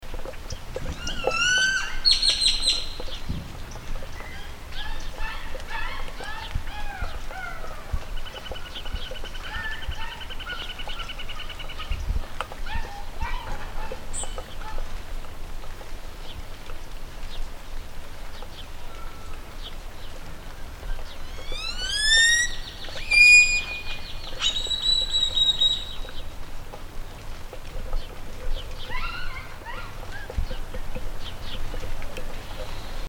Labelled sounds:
Great-tailed Grackle (Quiscalus mexicanus)
- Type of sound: call
- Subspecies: mexicanus
- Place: northeast of San Cristobal de las Casas, Chiapas, Mexico
- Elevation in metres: 2800
- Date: 2015-03-19 15:53